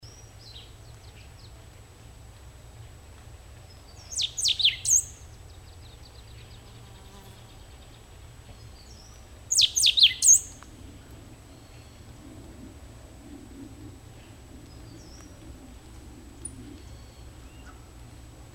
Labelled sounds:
Orange-billed Nightingale-Thrush (Catharus aurantiirostris)
- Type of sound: song
- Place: Montaña de Isopo, Honduras
- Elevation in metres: 1400
- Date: 2013-09-20 07:00